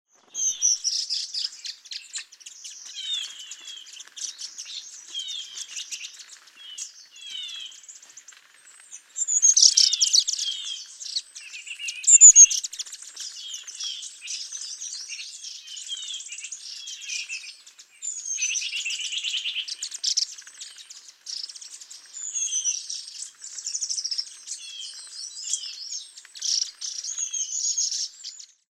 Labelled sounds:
Rufous-winged Fulvetta (Schoeniparus castaneceps)
- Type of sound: call
- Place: Eagle Nest pass area, Arrunachal Pradesh, India
- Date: 2018-03-31 09:00